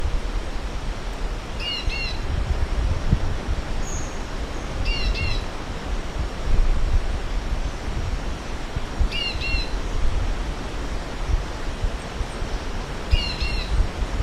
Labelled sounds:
Orange-bellied Euphonia (Euphonia xanthogaster)
- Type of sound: call?
- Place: Tunnel near Tarapoto, San Martin, Peru
- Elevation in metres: 1000
- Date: 2006-09-26 07:00